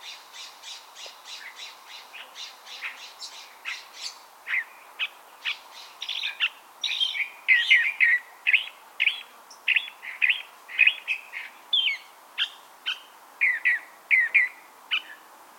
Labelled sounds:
California Thrasher (Toxostoma redivivum)
- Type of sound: song